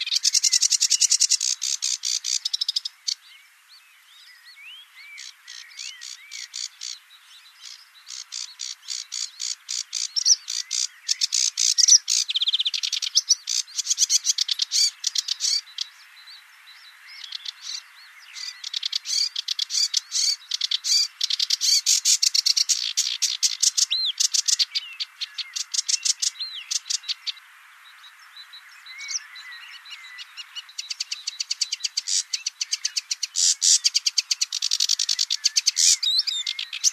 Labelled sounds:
Sedge Warbler (Acrocephalus schoenobaenus)
- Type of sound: song